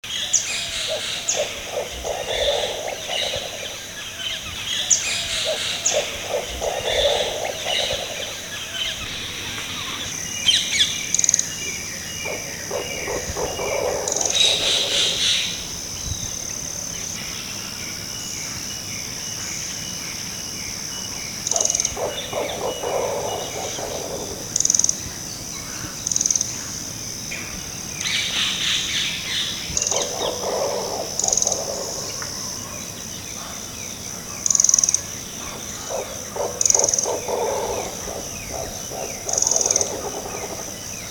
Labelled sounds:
Dusky Eagle-Owl (Bubo coromandus)
- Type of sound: song
- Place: Ghasaula, Bharatpur, Rajasthan, India
- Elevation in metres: 100
- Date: 1986-02-15 17:45
- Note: Two birds calling to each other in inundated forest part with very big trees